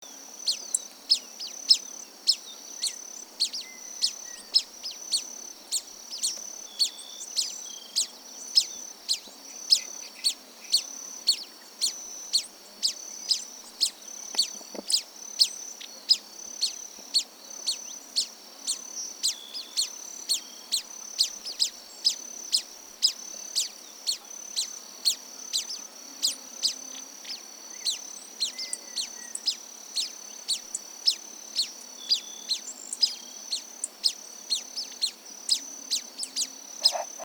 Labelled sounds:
Pale-breasted Spinetail (Synallaxis albescens)
- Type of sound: call
- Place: Água Clara, Mato Grosso do Sul, Brazil
- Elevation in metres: 320
- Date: 2013-11-07 07:00